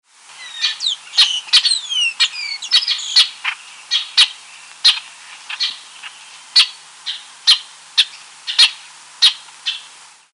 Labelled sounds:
Greyish Baywing (Agelaioides badius)
- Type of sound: song
- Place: Buenos Aires, Argentina
- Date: 1978-05-28
- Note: male From Bird Sounds of Southern South America by Lopez-Lanus (2008)